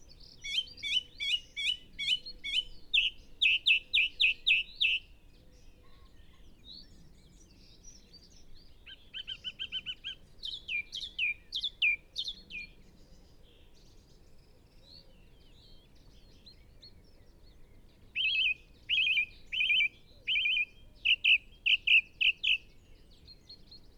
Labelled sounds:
Song Thrush (Turdus philomelos)
- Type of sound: song